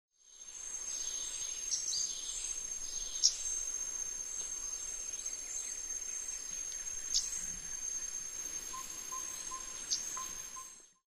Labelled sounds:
White-tailed Blue Flycatcher (Elminia albicauda)
- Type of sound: call
- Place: Ruhija, Bwindi Impenetrable Forest, Kisoro, Western Region, Uganda
- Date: 2022-06-28 10:00